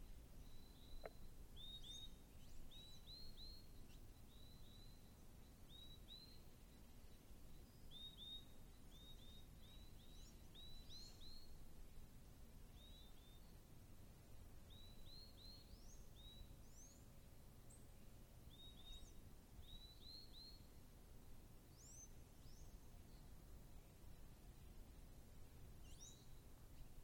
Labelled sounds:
Trinidad Euphonia (Euphonia trinitatis)
- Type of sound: song